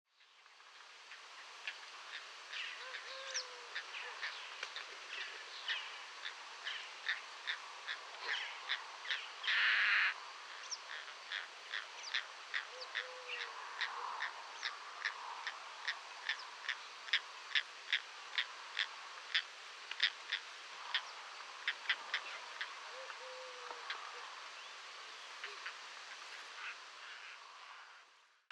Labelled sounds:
European Roller (Coracias garrulus)
- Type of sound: call
- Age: adult
- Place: Tiszafüred, Tiszafüred District, Jász-Nagykun-Szolnok, Hungary
- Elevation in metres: 90
- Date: 2021-07-05 6:30